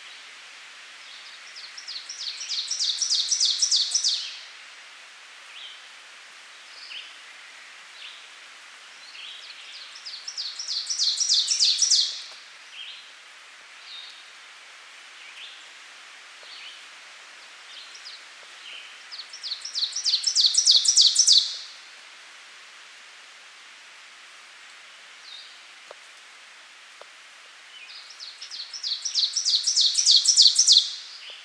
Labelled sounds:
Ovenbird (Seiurus aurocapilla)
- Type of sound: song